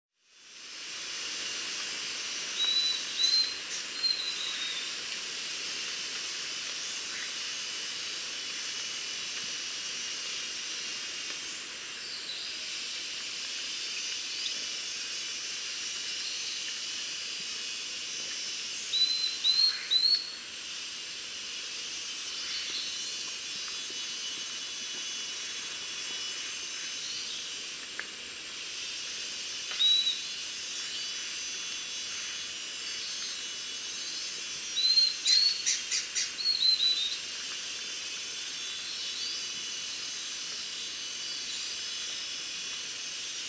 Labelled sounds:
Brown-capped Tyrannulet (Ornithion brunneicapillus)
- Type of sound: song
- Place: Plantation trail, Panama
- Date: 2015-02-21 7:00